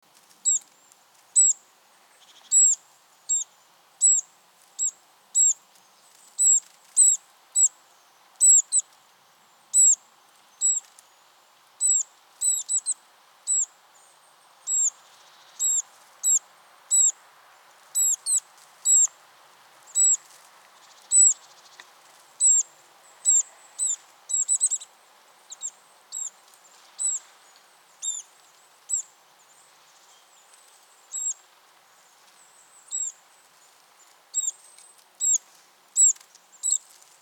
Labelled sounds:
European Crested Tit (Lophophanes cristatus)
- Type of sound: begging call
- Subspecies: mitratus
- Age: juvenile
- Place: Forêt Domaniale de Rambouillet (near Gambaiseuil), Yvelines, Île-de-France, France
- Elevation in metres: 160
- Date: 2013-08-12 11:00
- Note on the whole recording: Dependent fledged juvenile following an adult, uttering begging calls. Adult is completely silent